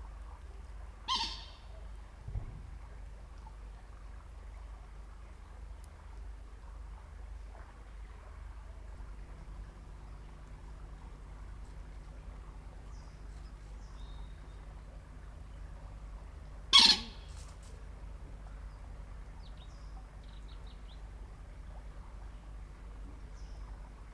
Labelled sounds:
Common Moorhen (Gallinula chloropus)
- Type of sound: call